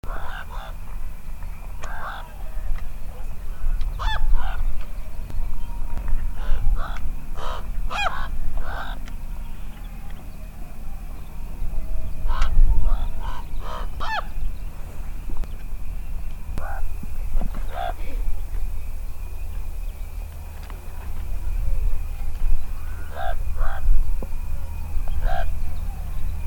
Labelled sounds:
White-necked Raven (Corvus albicollis)
- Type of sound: call
- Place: Nyabihu, West, Rwanda
- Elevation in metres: 2600
- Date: 2013-11-09 08:29
- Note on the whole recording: A group of approx. 20 at a roost, just outside a Chinese geothermal development project